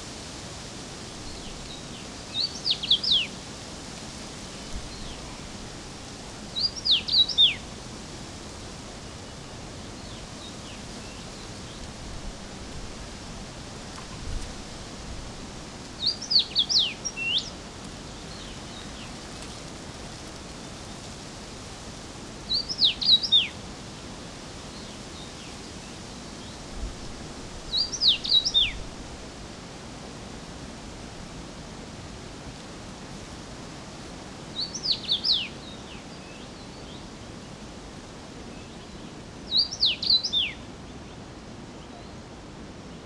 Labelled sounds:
Common Rosefinch (Carpodacus erythrinus)